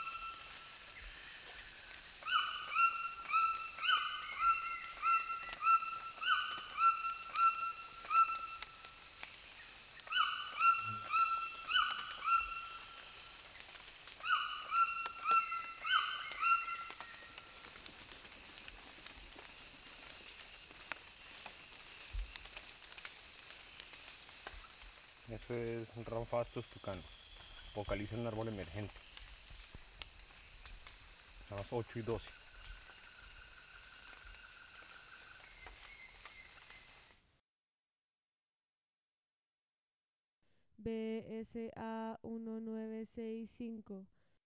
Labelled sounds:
White-throated Toucan (Ramphastos tucanus)
- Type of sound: song